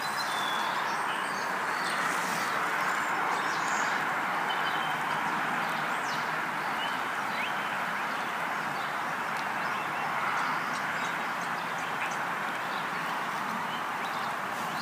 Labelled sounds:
Song Sparrow (Melospiza melodia)
- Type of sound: song, subsong
- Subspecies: melodia
- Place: Yard, Croton, New York, United States
- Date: 2016-02-21 09:00